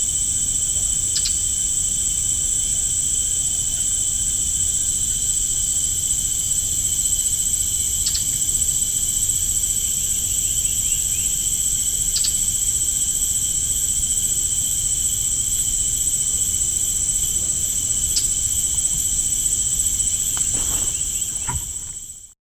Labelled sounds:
Spectacled Spiderhunter (Arachnothera flavigaster)
- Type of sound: call